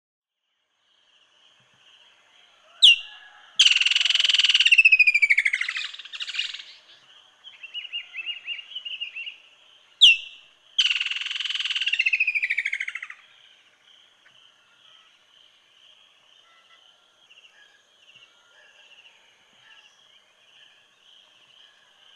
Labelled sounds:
Woodland Kingfisher (Halcyon senegalensis)
- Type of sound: song
- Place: Okavango river area, Rundu, Namibia
- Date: 2016-11-17 5:00